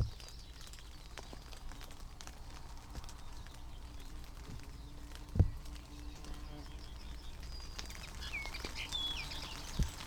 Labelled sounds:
Common Linnet (Linaria cannabina)
- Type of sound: song